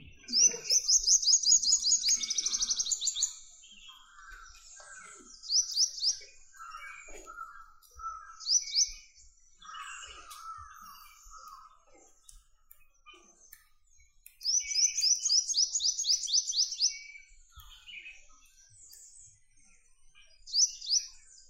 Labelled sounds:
Purple Sunbird (Cinnyris asiaticus)
- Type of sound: call